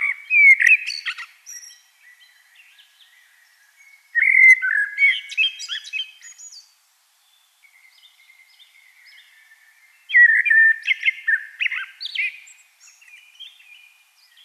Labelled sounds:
Common Blackbird (Turdus merula)
- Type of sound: song